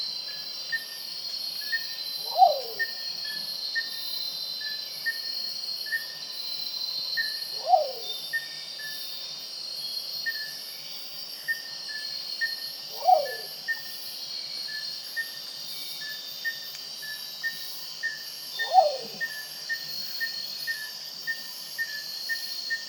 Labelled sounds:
Long-tailed Potoo (Nyctibius aethereus)
- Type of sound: song
- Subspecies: aethereus
- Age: adult
- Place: Iguaí, Bahia, Brazil
- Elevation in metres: 950
- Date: 2023-10-18 20:27